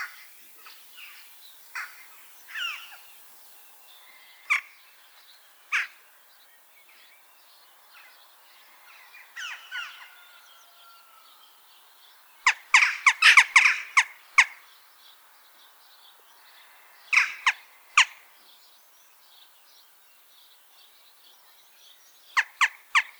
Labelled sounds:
Western Jackdaw (Coloeus monedula)